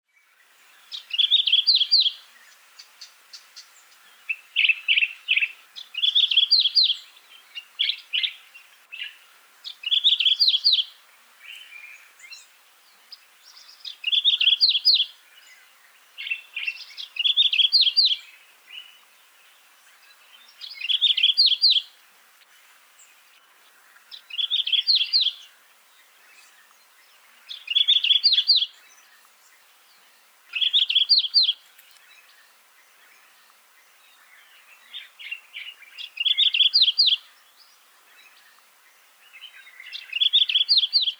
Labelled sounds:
Northern Crombec (Sylvietta brachyura)
- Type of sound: song
- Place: Paraa, Murchinson Falls National Park, NW Uganda, Uganda
- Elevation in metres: 650
- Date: 2015-03-12 07:03
- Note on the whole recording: One individual singing from the lower branches of an isolated tree. Habitat: garden, shrubland, dry woodland